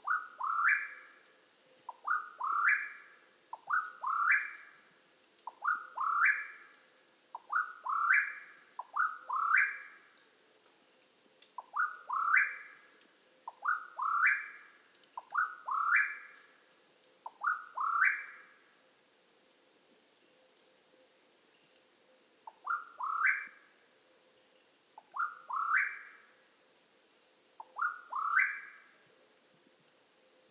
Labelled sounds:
Mexican Whip-poor-will (Antrostomus arizonae)